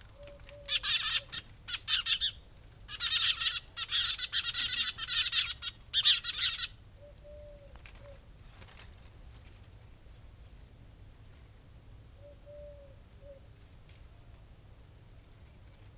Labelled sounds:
House Sparrow (Passer domesticus)
- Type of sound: call